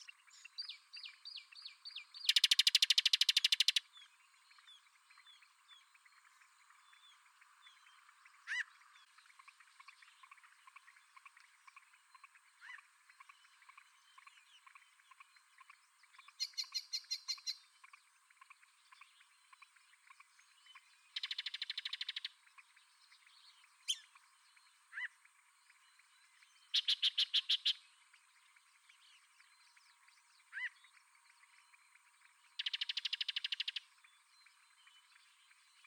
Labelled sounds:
Yellow-breasted Chat (Icteria virens)
- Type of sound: song